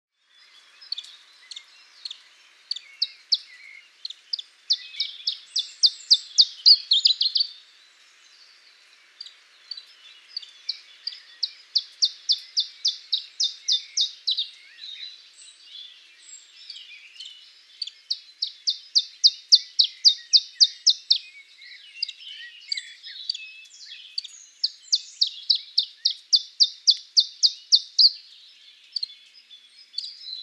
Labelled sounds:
Iberian Chiffchaff (Phylloscopus ibericus)
- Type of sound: song
- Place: São Lourenço, Setúbal, Setúbal, Portugal
- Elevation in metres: 320
- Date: 2018-05-02 10:30